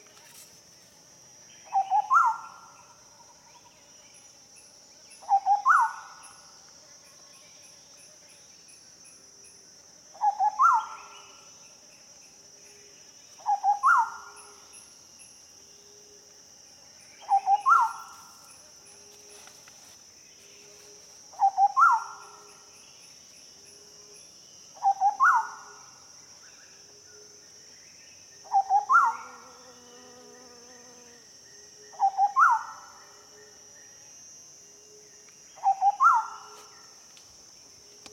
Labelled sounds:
Large Scimitar Babbler (Erythrogenys hypoleucos)
- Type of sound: call